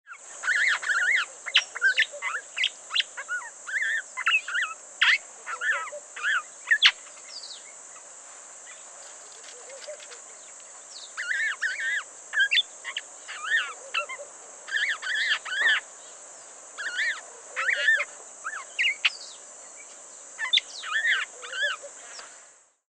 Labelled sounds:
Cape Starling (Lamprotornis nitens)
- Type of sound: song
- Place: Etosha National Park, Namibia
- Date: 2016-11-13 10:00